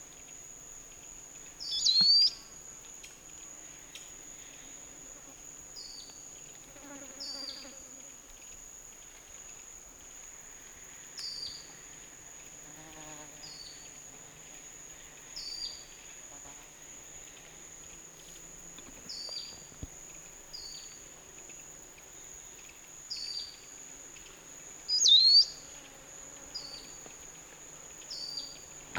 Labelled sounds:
Forest Elaenia (Myiopagis gaimardii)
- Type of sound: song
- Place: Baures (near El Cafetal), Itenez, Beni Department, Bolivia
- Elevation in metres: 180
- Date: 2021-05-09 16:45